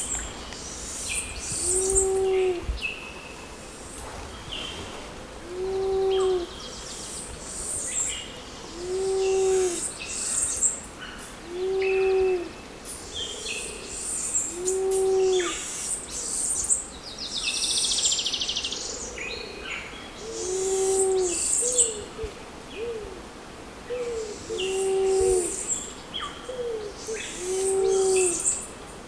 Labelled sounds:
Key West Quail-Dove (Geotrygon chrysia)
- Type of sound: song